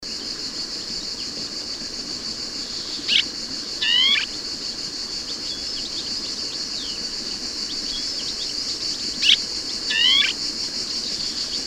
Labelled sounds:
Red-rumped Swallow (Cecropis daurica)
- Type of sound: call
- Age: adult
- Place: Ervedal, Avis, Portalegre, Portugal
- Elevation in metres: 200
- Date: 2020-07-03 16:30
- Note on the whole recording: Call heard often, this time of day, around occupied nest. Both birds of the couple silent when perched on the wire and when one flew away, the call, by the the one that stayed perched, was heard when the other return to the area. Probably a contact/recognition call. Editing: Some amplification. Equipment: Olympus LS-12 digital recorder with Wildtronics Mono amplified parabolic microphone